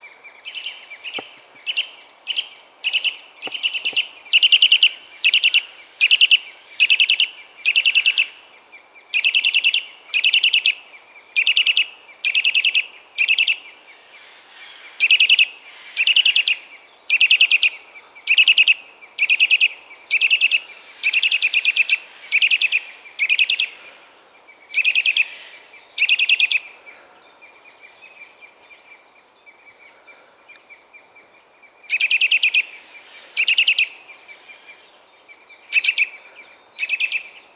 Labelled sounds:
Eurasian Nuthatch (Sitta europaea)
- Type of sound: song
- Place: Siebentischwald, Augsburg, Bavarian Swabia, Bavaria, Germany
- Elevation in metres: 500
- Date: 2014-03-25 09:30